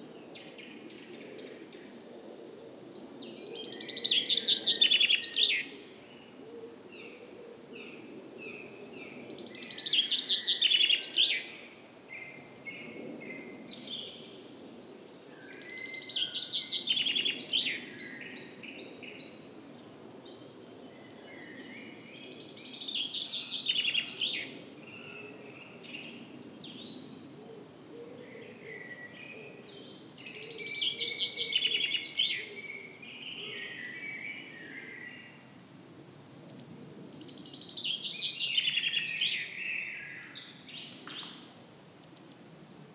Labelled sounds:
Common Chaffinch (Fringilla coelebs)
- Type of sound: song